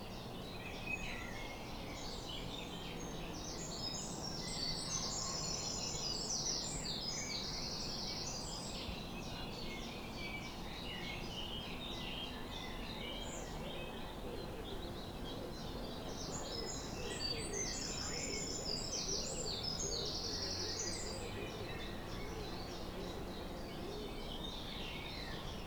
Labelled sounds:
Common Wood Pigeon (Columba palumbus)
- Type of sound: call